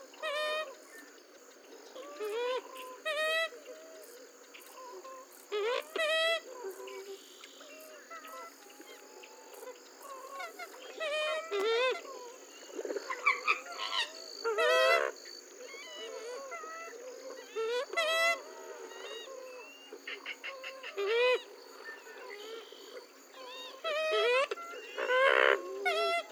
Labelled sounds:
American Coot (Fulica americana)
- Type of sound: call